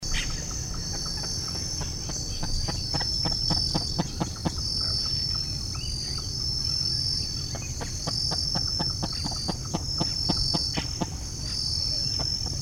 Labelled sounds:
Spotted Rail (Pardirallus maculatus)
- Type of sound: call
- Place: Rioja, San Martin, Peru
- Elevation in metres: 800
- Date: 2014-10-07 17:00
- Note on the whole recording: 'Check' and drum calls from unseen bird in response to playback in maturing rice field